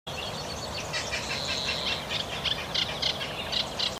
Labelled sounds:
Little Bittern (Ixobrychus minutus)
- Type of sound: flight call
- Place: parque del alamillo, sevilla, andalucía, Spain
- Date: 2015-05-13